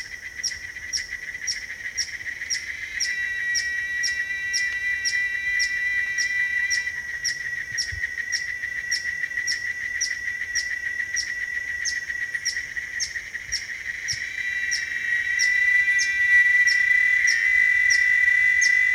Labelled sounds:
Black-throated Mango (Anthracothorax nigricollis)
- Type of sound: song